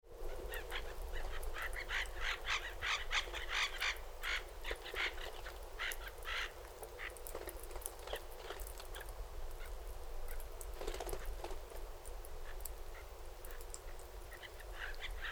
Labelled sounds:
Great Spotted Woodpecker (Dendrocopos major)
- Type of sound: call
- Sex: female, male
- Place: Gmina Lipowiec Kościelny (near Cegielnia Lewicka), mławski, mazowieckie, Poland
- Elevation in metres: 150
- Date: 2017-01-20 09:00
- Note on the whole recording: Recordings (XC351729, XC351730, XC351731, XC352238, XC352369, XC352430, XC352433,XC352434, XC352436, XC352438, XC352439, XC354837, XC354838, XC354839, XC354840, XC354841, XC354842, XC354843) made in the winter territory of Great Spotted Woodpecker pair. Centre of the territory is a group of eight poplars in a coniferous forest (pine and larch) with addition of birches and willows. In poplars two hollows can be found. One male and two-three femals are observed in the territory. One of the females is a territorial female, she is accepted by the male (drumming and defending territory together). Three females’ conflict. The male feeding nearby. 0:41.8 – male’s call ‘krrrr’